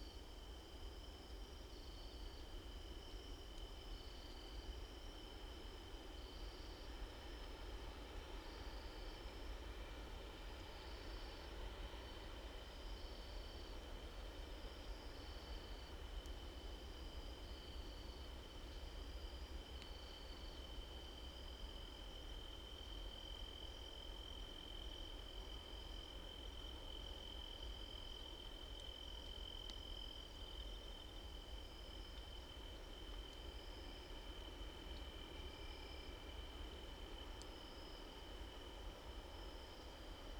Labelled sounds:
Fiery-necked Nightjar (Caprimulgus pectoralis)
- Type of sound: song